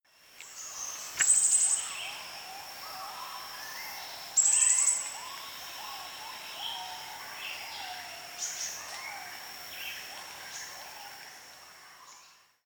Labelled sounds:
Yellow-breasted Flowerpecker (Prionochilus maculatus)
- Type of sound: song
- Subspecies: septentrionalis
- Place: Khlong Mon Substation, Khlong Saeng Wildlife Sanctuary, Suratthani Province, Thailand
- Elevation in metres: 100
- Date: 2016-02-06 09:10